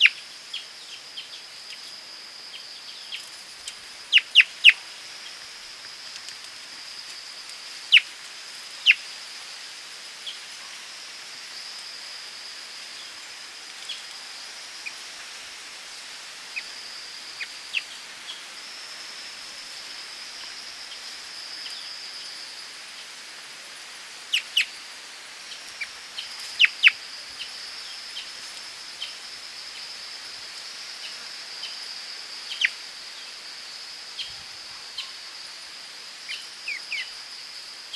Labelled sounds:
Rufous-margined Antwren (Herpsilochmus rufimarginatus)